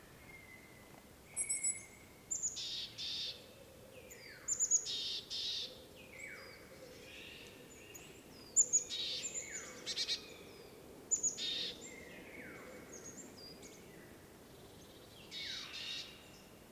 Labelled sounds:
Willow Tit (Poecile montanus)
- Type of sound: call
- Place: Gmina Rydzyna (near Kąkolewo), Leszno County, Greater Poland Voivodeship, Poland
- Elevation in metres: 120
- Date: 2022-07-24 07:14